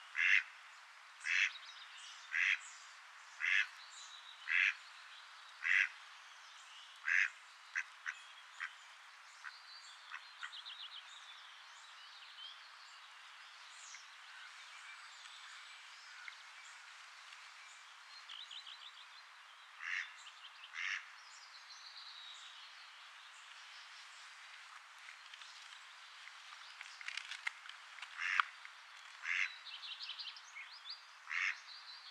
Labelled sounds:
Mallard (Anas platyrhynchos)
- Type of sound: Call
- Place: Falsterbo, Nabben, Sweden
- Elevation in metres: 2
- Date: 2010-05-28 05:45
- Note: A male walking on a garden lawn